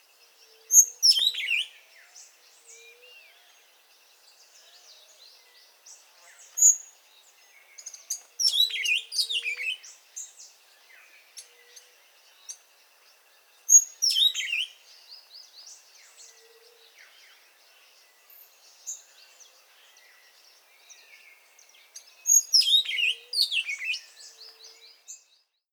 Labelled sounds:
Buff-throated Saltator (Saltator maximus)
- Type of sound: song
- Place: Mana Dulce, Cundinamarca, Colombia
- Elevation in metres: 380
- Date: 2020-05-26 07:00